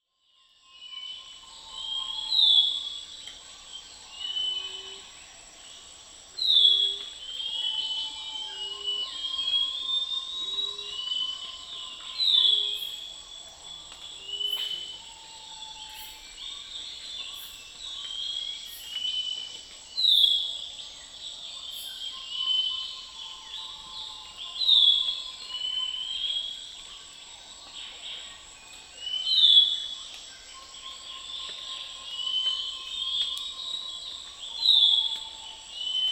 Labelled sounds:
Malayan Black-capped Babbler (Pellorneum nigrocapitatum)
- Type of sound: song
- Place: Ulu Muda, Kedah (nr Earth Lodge), Malaysia
- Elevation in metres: 120
- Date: 2018-03-21 08:00